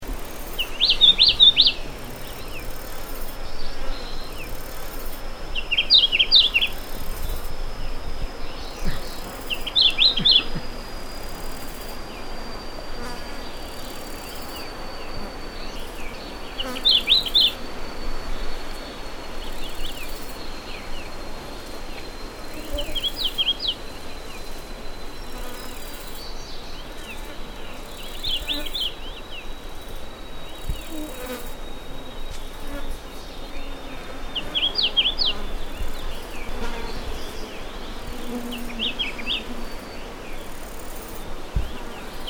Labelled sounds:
Bianchi's Warbler (Phylloscopus valentini)
- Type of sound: song
- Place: location in Changqing nature reserve, Shaanxi, China
- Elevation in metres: 2340
- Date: 2012-06-23 09:10
- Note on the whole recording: Almost certainly the same bird as XC113243